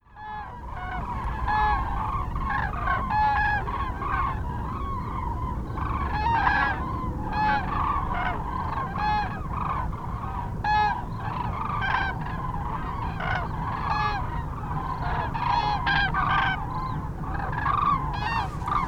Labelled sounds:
Common Crane (Grus grus)
- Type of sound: flight call
- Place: Büllingen Airfield (near Büllingen), Liège, Wallonie, Belgium
- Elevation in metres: 650
- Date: 2021-11-10 18:20
- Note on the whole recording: Large groups passing by on the way to Lac du Der